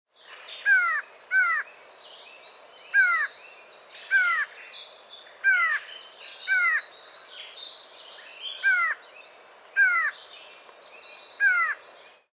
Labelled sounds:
Black-crowned Antshrike (Thamnophilus atrinucha)
- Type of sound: call
- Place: Fort Sherman - San Lorenzo road, Panama
- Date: 2015-03-06 06:00